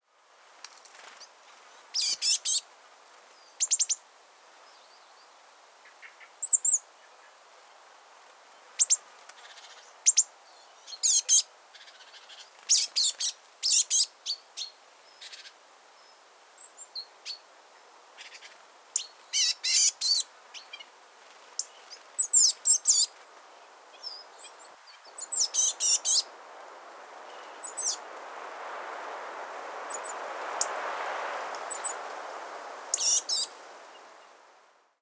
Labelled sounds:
Coal Tit (Periparus ater)
- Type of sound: alarm call
- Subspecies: vieirae
- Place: Sierra Norte (near Rascafría), Madrid, Comunidad de Madrid, Spain
- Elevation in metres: 1800
- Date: 2016-08-20 20:55